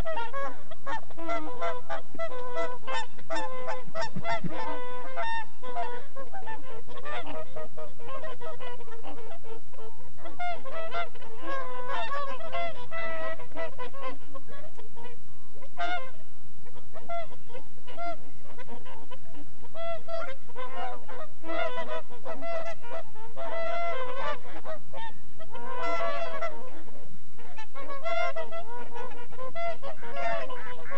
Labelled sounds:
Whooper Swan (Cygnus cygnus)
- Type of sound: nocturnal flight call